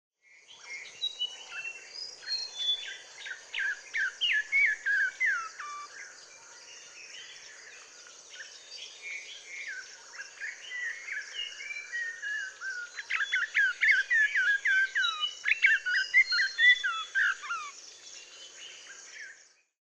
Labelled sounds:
Grey-headed Bristlebill (Bleda canicapillus)
- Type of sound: song
- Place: Kombo East, West Coast Region, Gambia
- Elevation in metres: 20
- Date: 2018-06-26 06:30